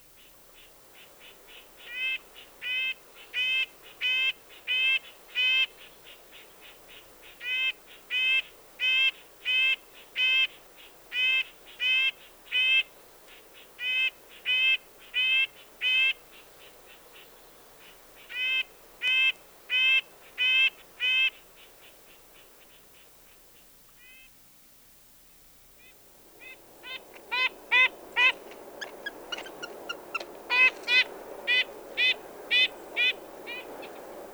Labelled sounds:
Red-breasted Nuthatch (Sitta canadensis)